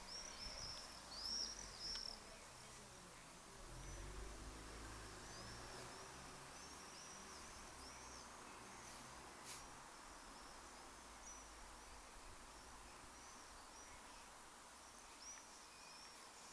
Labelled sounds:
Common Swift (Apus apus)